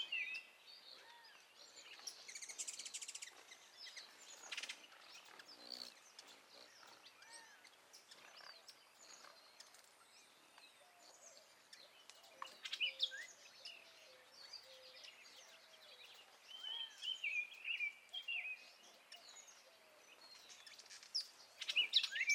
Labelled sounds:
Hooded Oriole (Icterus cucullatus)
- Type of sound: song